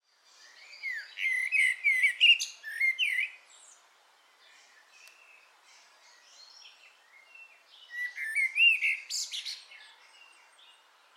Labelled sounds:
Common Blackbird (Turdus merula)
- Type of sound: song
- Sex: male
- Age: adult
- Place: South Park (near Głogów), Dolnośląskie Voivodeship, Poland
- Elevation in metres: 110
- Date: 2023-05-14 10:35
- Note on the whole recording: the old park